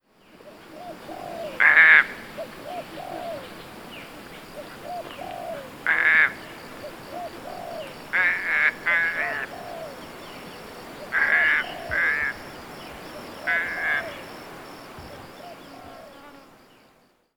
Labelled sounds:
Slender-billed Crow (Corvus enca)
- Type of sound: flight call
- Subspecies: celebensis
- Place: Gunung Ambang, Sulawesi, Indonesia
- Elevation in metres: 1300
- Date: 2023-07-28 16:19